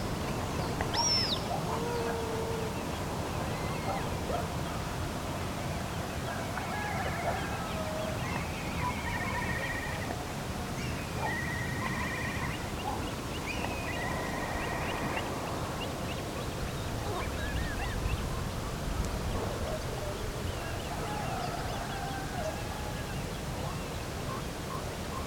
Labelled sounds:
Western Marsh Harrier (Circus aeruginosus)
- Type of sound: begging call